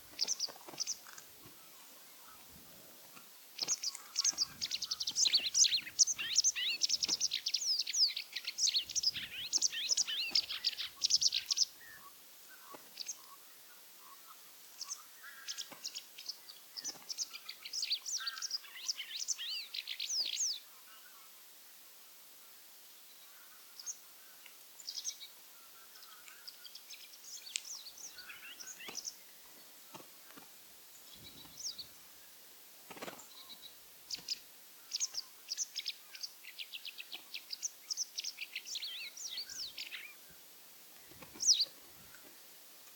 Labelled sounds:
White Wagtail (Motacilla alba)